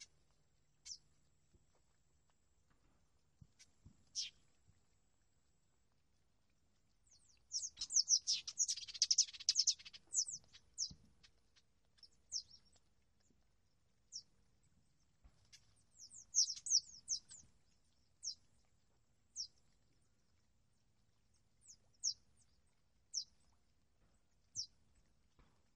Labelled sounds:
Black-headed Weaver (Ploceus melanocephalus)